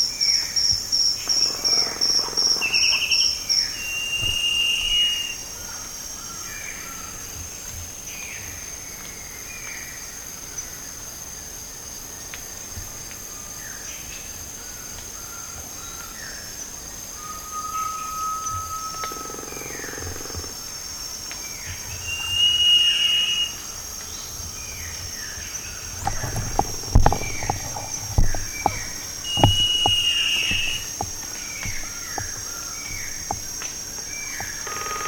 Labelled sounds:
Great Jacamar (Jacamerops aureus)